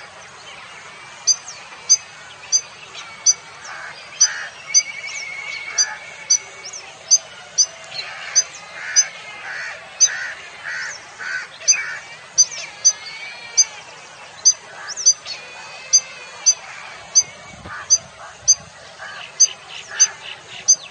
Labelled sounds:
Broad-tailed Grassbird (Schoenicola platyurus)